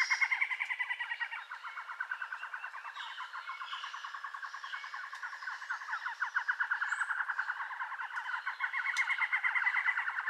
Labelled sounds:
Citreoline Trogon (Trogon citreolus)